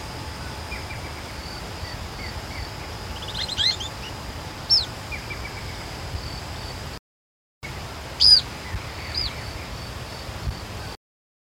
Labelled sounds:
Coopmans's Elaenia (Elaenia brachyptera)
- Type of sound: call